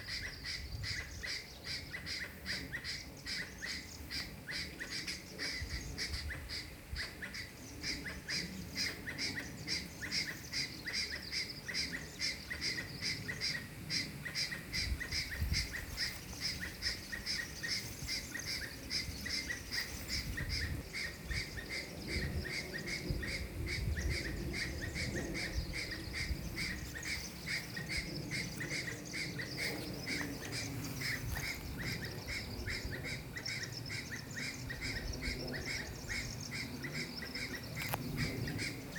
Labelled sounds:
Grey-breasted Prinia (Prinia hodgsonii)
- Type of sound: song
- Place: Tea-Horse Ancient Road, Puer, Yunnan, China
- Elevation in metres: 1500
- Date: 2024-01-19 11:00